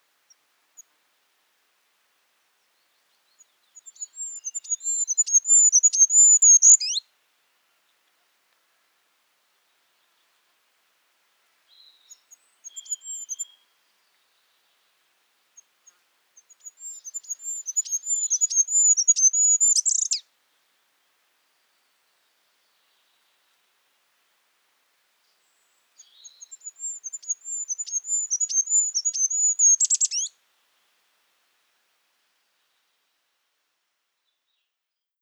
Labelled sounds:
Goldcrest (Regulus regulus)
- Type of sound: song